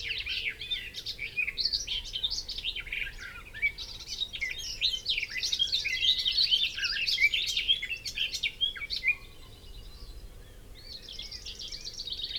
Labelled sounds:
Garden Warbler (Sylvia borin)
- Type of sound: song